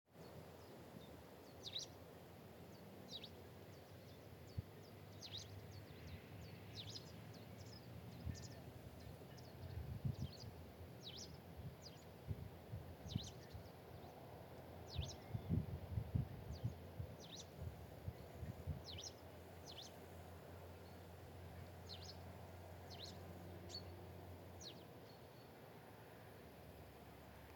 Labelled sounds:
White Wagtail (Motacilla alba)
- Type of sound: call
- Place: Casali del Manco, Province of Cosenza, Calabria, Italy
- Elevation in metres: 1400
- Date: 2023-10-19 12:21